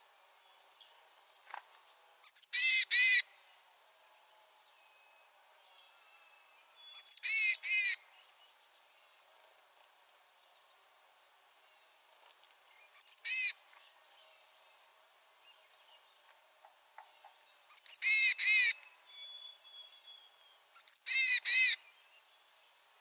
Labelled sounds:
Boreal Chickadee (Poecile hudsonicus)
- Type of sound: call